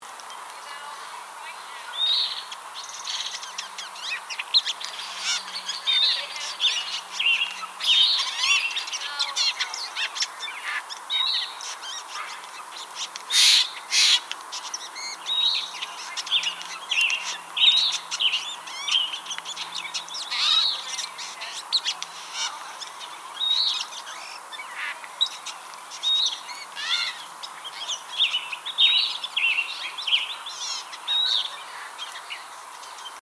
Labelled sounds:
Steller's Jay (Cyanocitta stelleri)
- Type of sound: call, song
- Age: adult, juvenile
- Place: Davis Creek Regional Park, Washoe County, Nevada, United States
- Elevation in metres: 1600
- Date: 2020-07-03 10:00
- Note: About 5m away in Jeffrey pine forest near a pond. The bird doing in the quiet song is an adult and a juvenile calls in the middle of the recording